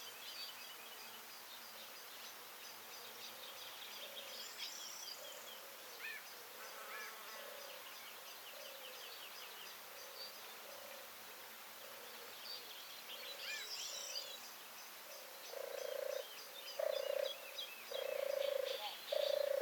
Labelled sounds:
European Turtle Dove (Streptopelia turtur)
- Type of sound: song